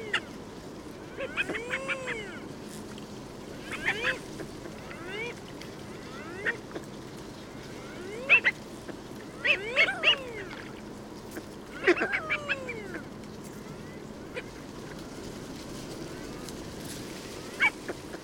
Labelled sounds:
Common Pochard (Aythya ferina)